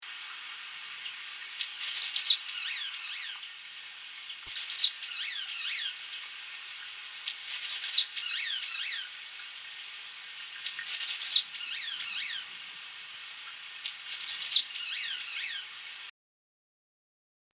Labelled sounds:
Grey-sided Bush Warbler (Cettia brunnifrons)
- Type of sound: song
- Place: Langtang, Nepal